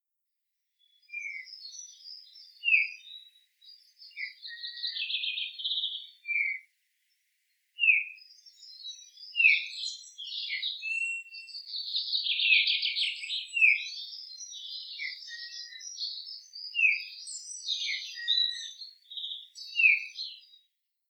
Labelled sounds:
Eurasian Bullfinch (Pyrrhula pyrrhula)
- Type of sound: song
- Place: Essen-Werden, Ruhrgebiet, Nordrhein-Westfalen, Germany
- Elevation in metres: 90
- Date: 2015-05-02 16:45